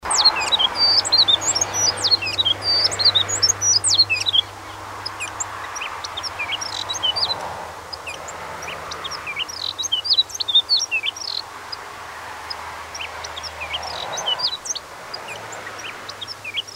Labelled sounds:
Timberline Wren (Thryorchilus browni)
- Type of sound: song
- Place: Cerro de la Muerte, Talamanca Range, Costa Rica
- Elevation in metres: 3000
- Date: 2012-07-01
- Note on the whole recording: moving through stunted growth at the edge of a mossy clearing, in responce to playback of XC107258